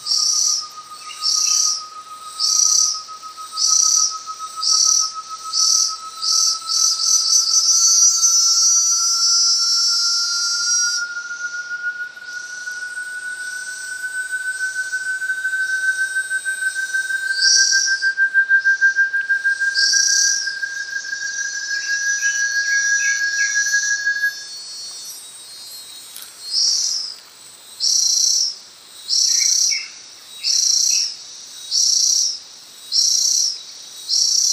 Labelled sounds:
Cryptic Antthrush (Chamaeza meruloides)
- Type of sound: song